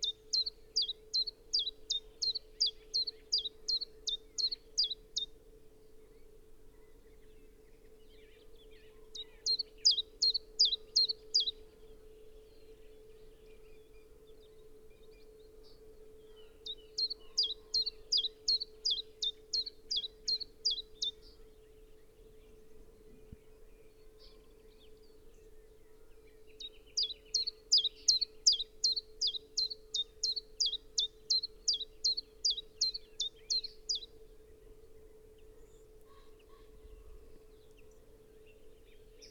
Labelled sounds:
Common Chiffchaff (Phylloscopus collybita)
- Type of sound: song